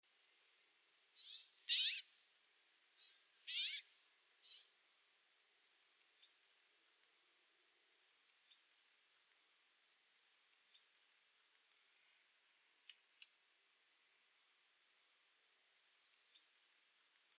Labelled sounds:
Brambling (Fringilla montifringilla)
- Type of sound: call
- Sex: female
- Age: adult
- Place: Cape Nanhui, China
- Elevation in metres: 0
- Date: 2023-10-21 07:37